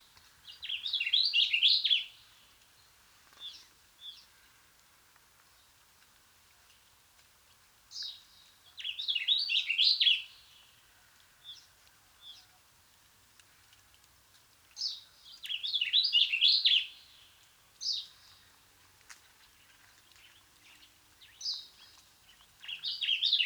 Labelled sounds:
Warbling Vireo (Vireo gilvus)
- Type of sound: song
- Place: San Augustin Etla, camino al bosque, Mexico
- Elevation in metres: 1900
- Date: 2021-02-06 09:00
- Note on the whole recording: wildtronics mono amplified TAscam Dr05 first unknown I am farily confident that it is a WAVI... Bird not seen. but song compare with different song in XC